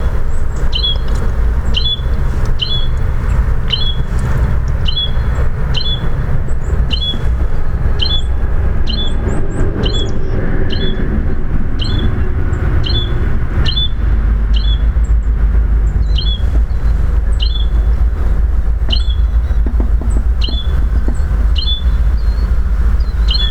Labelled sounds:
Northern Mockingbird (Mimus polyglottos)
- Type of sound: song
- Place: Wacissa, Jefferson County, Florida, United States
- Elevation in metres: 10
- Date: 2024-01-08 11:30
- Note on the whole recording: Unmodified recording except for cutting noise at beginning and narration at end. Bird was in large live oak tree adjacent to post office parking lot and could not be seen because of the poor light (rain imminent) and dense leaves, but it was imitating a Northern Cardinal and then a car siren at first. A Killdeer had flown up as I drove by and I stopped to see if there were other shorebirds under the oak tree or in the grass. The mockingbird launched into a faithful repetition of the same notes which continued for more than five minutes. Some of the first in the series have been cut to remove the noise of manipulating the parabola into position within the car. I counted 267 repetitions in the original recording with no significant variation, which makes this an unusual song for a mockingbird. Towards the end, perhaps from fatigue, the songs are slightly farther apart than earlier in the series. Traffic noise from heavy trucks on the highways and the cattle in the adjacent pasture made a few sounds. Temp. in low 50s, heavy cloud cover and rain was about to begin